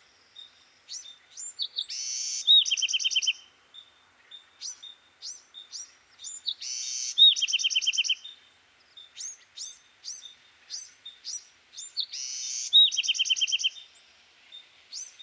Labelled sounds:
Bewick's Wren (Thryomanes bewickii)